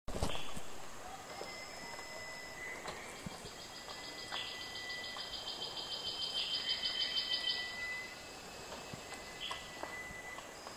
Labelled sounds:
Ochre-collared Monarch (Arses insularis)
- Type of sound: call
- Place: Karawari Lodge, East Sepik Province, Papua New Guinea
- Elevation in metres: 50
- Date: 2010-07-19 10:00
- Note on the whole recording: Hooded Monarch is overlaid on the Ochre-collared Monarch call, which is the loud rattly fast series